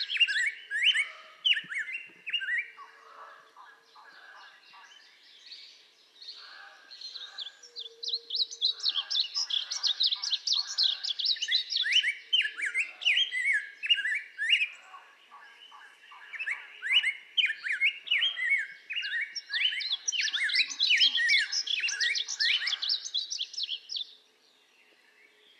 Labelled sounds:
Yellow Grosbeak (Pheucticus chrysopeplus)